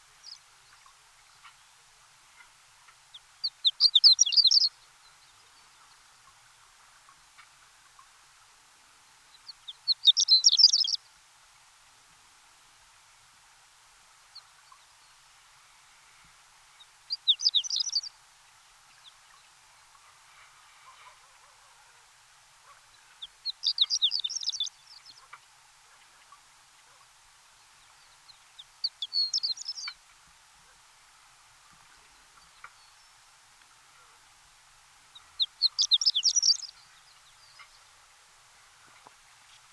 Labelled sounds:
Horned Lark (Eremophila alpestris)